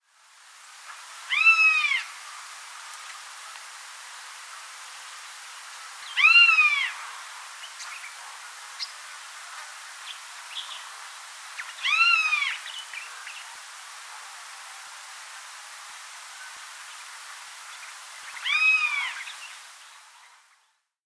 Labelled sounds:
Long-crested Eagle (Lophaetus occipitalis)
- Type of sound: call
- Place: Port Alfred, Eastern Cape, South Africa
- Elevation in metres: 0
- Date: 2020-05-24 12:37
- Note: Soaring above a suburban area. Intervals between calls shortened somewhat and barking dog edited out